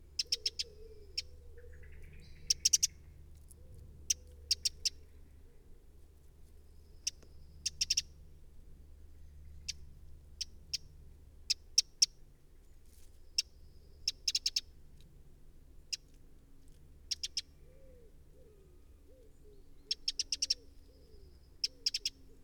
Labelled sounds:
Eurasian Wren (Troglodytes troglodytes)
- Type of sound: call
- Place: Ryedale District (near West Lutton), North Yorkshire, England, United Kingdom
- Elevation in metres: 100
- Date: 2016-07-28 07:13